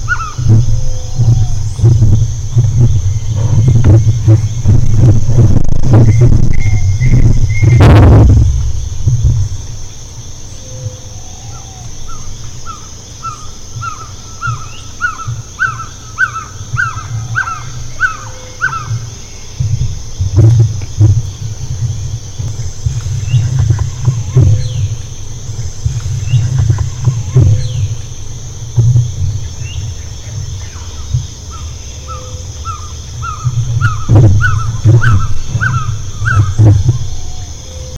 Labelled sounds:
Amazonian Trogon (Trogon ramonianus)
- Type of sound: song